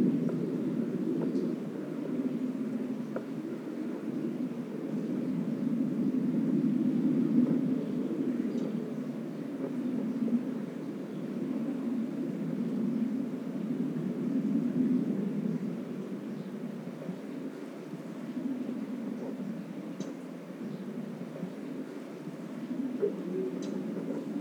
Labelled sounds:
Band-tailed Pigeon (Patagioenas fasciata)
- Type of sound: song